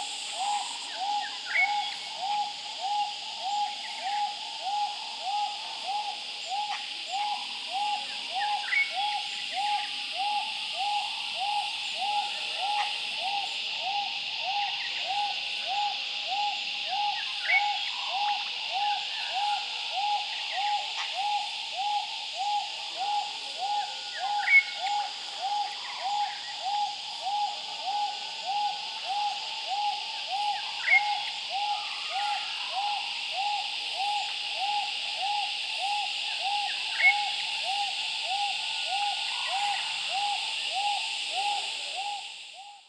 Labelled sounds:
Wonga Pigeon (Leucosarcia melanoleuca)
- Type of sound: call